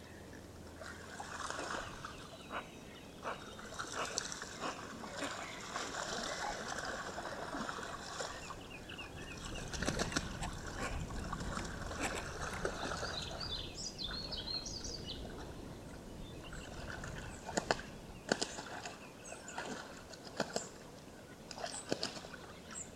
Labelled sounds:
Smew (Mergellus albellus)